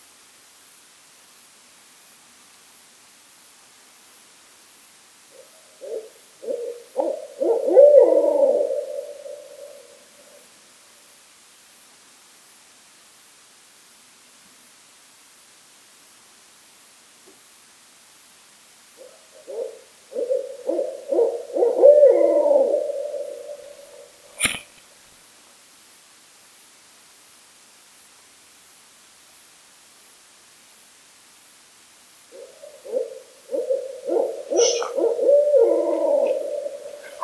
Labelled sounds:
Barred Owl (Strix varia)
- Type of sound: song